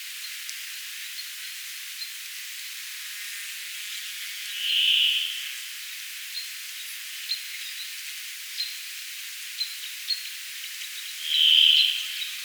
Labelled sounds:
Brambling (Fringilla montifringilla)
- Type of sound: call